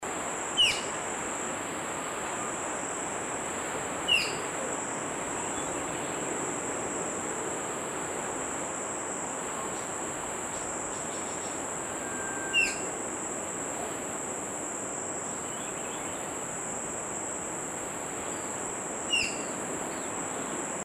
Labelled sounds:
Micronesian Starling (Aplonis opaca)
- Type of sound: call
- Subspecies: orii
- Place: Ngarmeduu Bay Conservation Area, Koror, Palau
- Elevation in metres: 10
- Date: 2002-02-10 11:00
- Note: Single adult